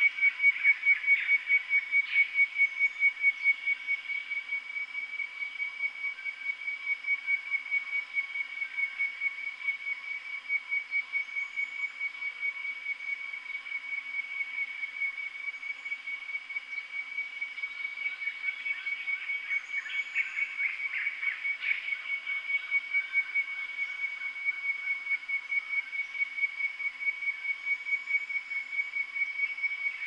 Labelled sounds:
Olive-green Camaroptera (Camaroptera chloronota)